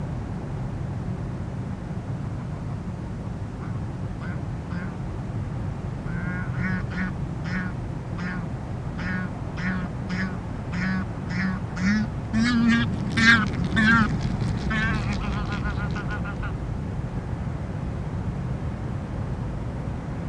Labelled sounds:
Greylag Goose (Anser anser)
- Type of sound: flight call
- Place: Tory Island, County Donegal, County Donegal, Ireland
- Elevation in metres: 10
- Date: 2021-09-19 07:00